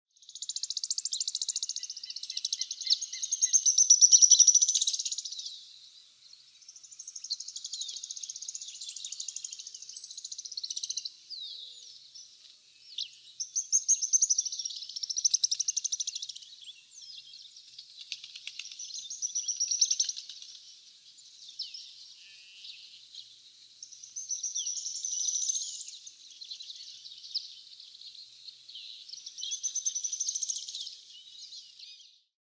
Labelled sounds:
Stripe-crowned Spinetail (Cranioleuca pyrrhophia)
- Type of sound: twittering
- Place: Lake south of Santa Laura pass, Salta, Argentina
- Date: 2013-10-15 17:00